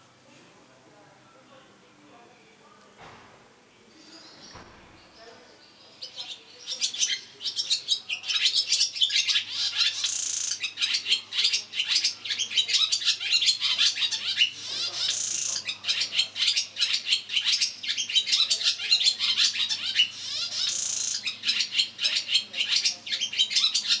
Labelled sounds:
Barn Swallow (Hirundo rustica)
- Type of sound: song